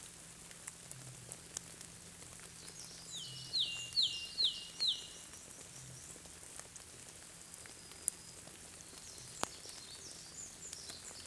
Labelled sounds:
Willow Tit (Poecile montanus)